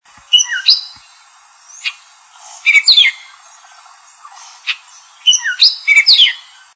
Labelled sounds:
Velvet-fronted Grackle (Lampropsar tanagrinus)
- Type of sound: call, song
- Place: Balneario Subucual, Sucre, Venezuela
- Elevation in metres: 10
- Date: 2004-02-20 16:00
- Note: Three birds of unknown sex moving along slow stream in a cacao plantation